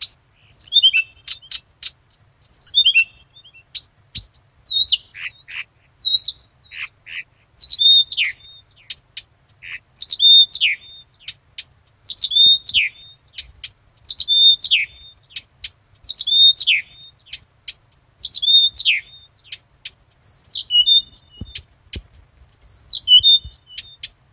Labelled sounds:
Blyth's Reed Warbler (Acrocephalus dumetorum)